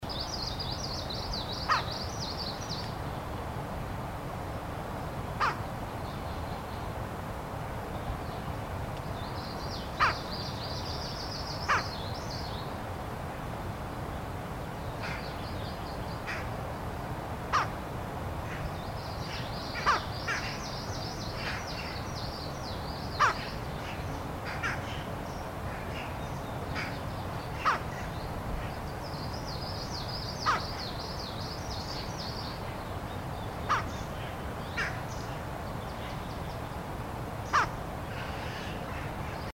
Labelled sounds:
Daurian Jackdaw (Coloeus dauuricus)
- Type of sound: call
- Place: Gorkhi Terelj National Park, Erdene, Tov, Mongolia
- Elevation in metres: 1600
- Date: 2012-06-20 08:00
- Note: Adults nearby the nest. Recorded in Jalman Meadows Ger Camp